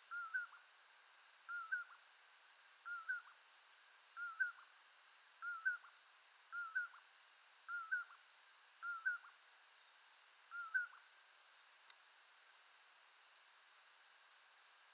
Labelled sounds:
Common Poorwill (Phalaenoptilus nuttallii)
- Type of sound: song